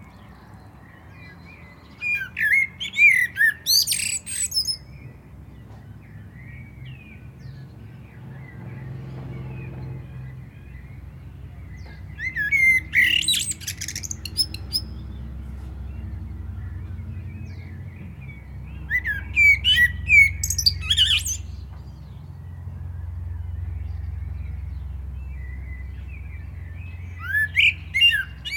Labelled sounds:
Common Blackbird (Turdus merula)
- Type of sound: song